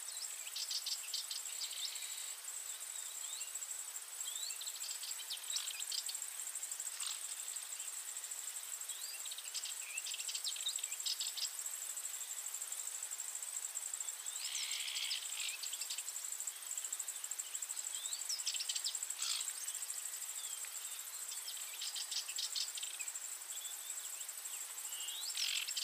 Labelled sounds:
Sardinian Warbler (Curruca melanocephala)